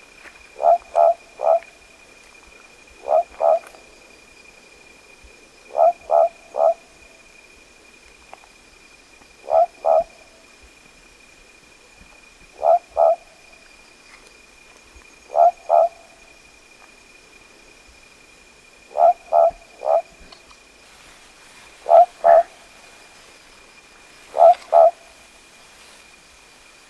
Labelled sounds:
Australian Boobook (Ninox boobook)